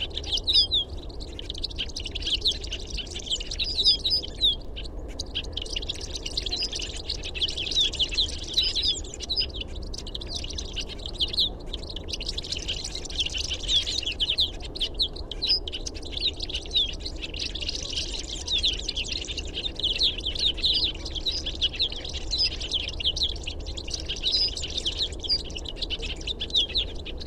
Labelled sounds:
Elegant Euphonia (Chlorophonia elegantissima)
- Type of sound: song